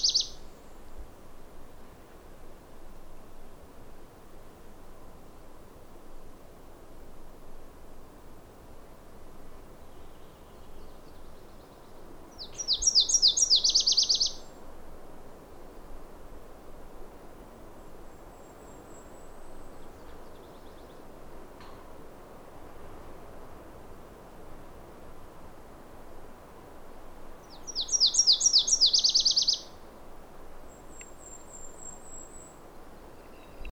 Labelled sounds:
Nashville Warbler (Leiothlypis ruficapilla)
- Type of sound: song